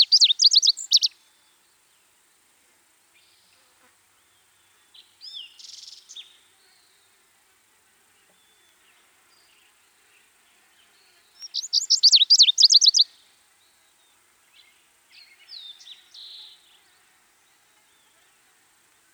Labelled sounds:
Lazuli Bunting (Passerina amoena)
- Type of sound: song